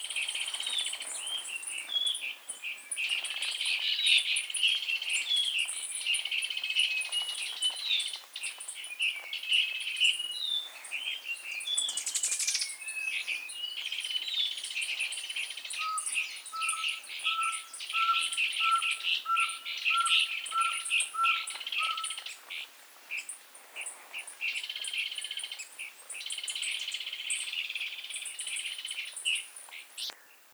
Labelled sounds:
Yungas Pygmy Owl (Glaucidium bolivianum)
- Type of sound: song